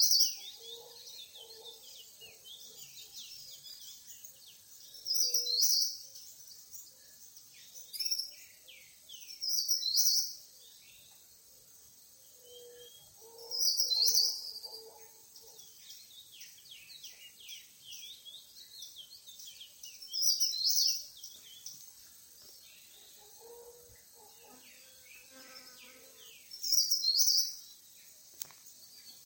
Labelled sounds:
Isthmian Wren (Cantorchilus elutus)
- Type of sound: song